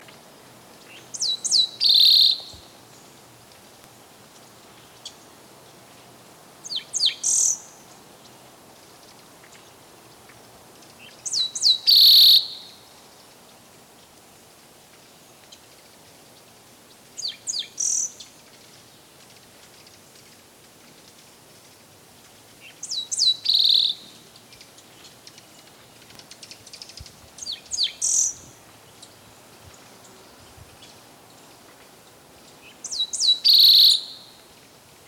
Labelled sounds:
Collared Towhee (Pipilo ocai)
- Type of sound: song
- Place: Valle Nacional road, Oaxaca, Mexico
- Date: 2001-03-19 12:00
- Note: ID certainty 100%. (Archiv. tape 124 side B track 18 seq. B)